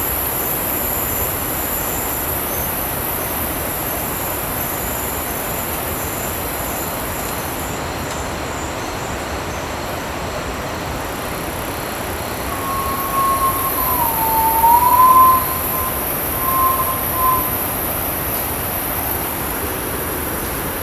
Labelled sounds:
Black Tinamou (Tinamus osgoodi)
- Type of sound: song